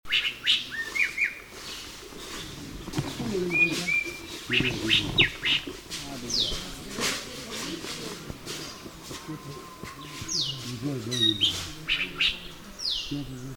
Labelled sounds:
Golden-fronted Leafbird (Chloropsis aurifrons)
- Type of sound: song
- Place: shoolpaneshwar wildlife santcuary, India
- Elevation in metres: 25
- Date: 2012-03-07